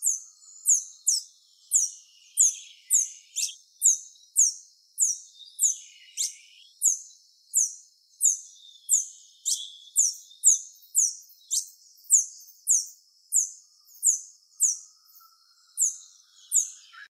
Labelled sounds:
Green-headed Tanager (Tangara seledon)
- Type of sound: song